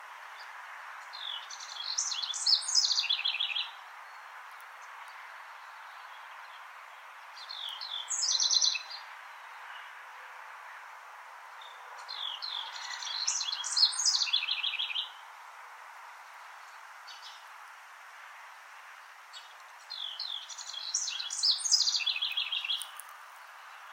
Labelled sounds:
House Wren (Troglodytes aedon)
- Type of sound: song
- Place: Putah Creek Riparian Area, Davis, Yolo Cty, California, United States
- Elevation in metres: 20
- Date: 2020-05-14 07:30